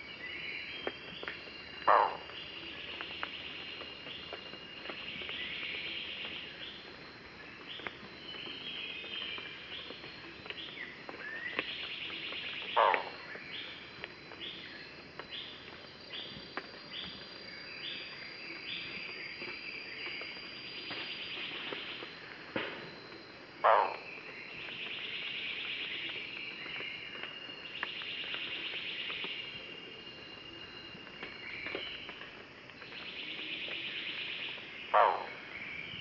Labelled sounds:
Philippine Frogmouth (Batrachostomus septimus)
- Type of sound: call